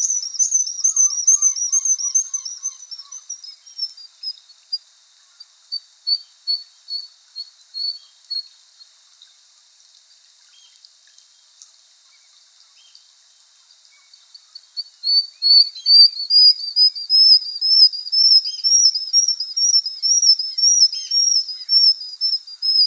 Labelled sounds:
Black Guillemot (Cepphus grylle)